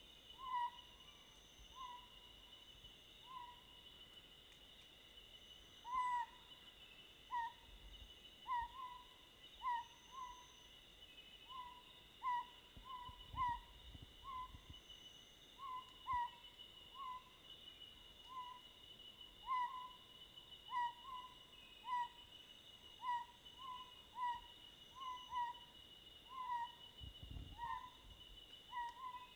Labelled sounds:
Sao Tome Scops Owl (Otus hartlaubi)